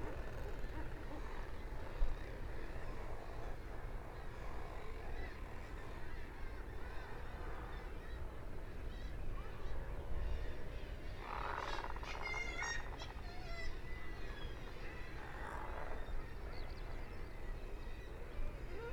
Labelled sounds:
Razorbill (Alca torda)